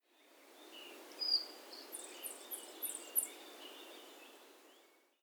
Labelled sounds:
Collared Flycatcher (Ficedula albicollis)
- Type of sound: call
- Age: adult
- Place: ROD Browarnik (near Tychy), Tychy, śląskie, Poland
- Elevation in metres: 260
- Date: 2020-05-13 17:10
- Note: Deciduous forest. high pass filter 300 Hz 48 dB, ZOOM H1n